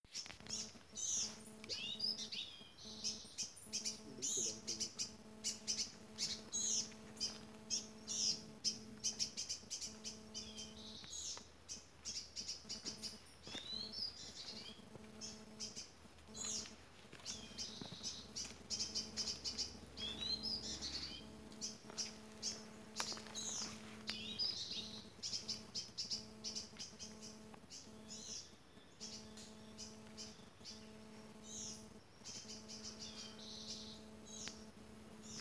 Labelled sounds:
Tawny-faced Gnatwren (Microbates cinereiventris)
- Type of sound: song
- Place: Reserva Natural río Ñambí, Vereda el Barro, Altaquer, Barbacoas, Nariño., Colombia
- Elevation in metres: 1400
- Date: 2018-10-07 17:00